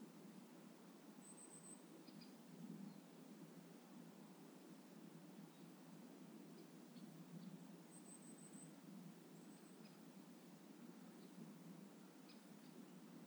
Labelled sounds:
Goldcrest (Regulus regulus)
- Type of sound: call
- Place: Bobingen / Schwettinger -in Bayern, Germany
- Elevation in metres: 516
- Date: 2020-11-01